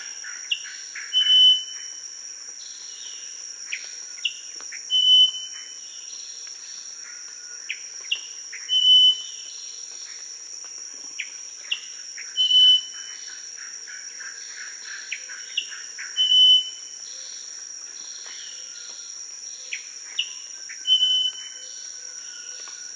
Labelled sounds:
Blackcap Illadopsis (Illadopsis cleaveri)
- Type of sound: song